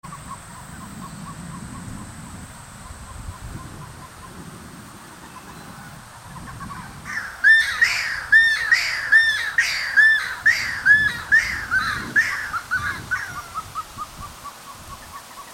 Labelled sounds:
Pale-vented Bush-hen (Amaurornis moluccana)
- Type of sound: call
- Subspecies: ruficrissa
- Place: Armstrong Creek, Moreton Bay Regional, Queensland, Australia
- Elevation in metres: 40
- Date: 2019-01-11 17:30
- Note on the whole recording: Very vocal at this time of year (January). Used 'playback' to see if there were any in vicinity and was surprised at the close approach (less than 2m) Eventually one bird observed in open. Recorded on a Sony AX53 Handycam